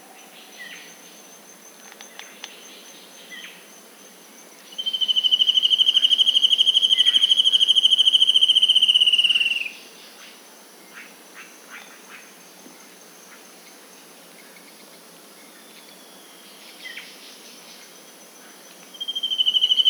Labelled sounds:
Spot-backed Antshrike (Hypoedaleus guttatus)
- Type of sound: song